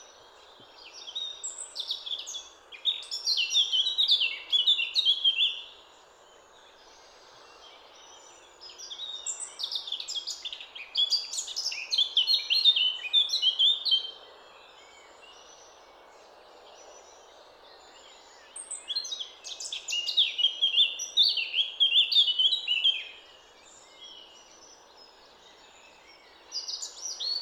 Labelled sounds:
Eurasian Blackcap (Sylvia atricapilla)
- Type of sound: song
- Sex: male
- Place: Etang du rupt near La Chapelle-sur-Erdre, Loire-Atlantique, Pays de la Loire, France
- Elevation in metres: 20
- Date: 2022-05-04 08:24